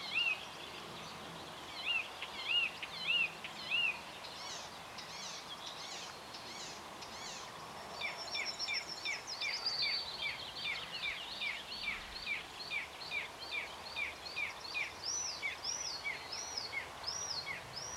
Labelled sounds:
Icterine Warbler (Hippolais icterina)
- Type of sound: song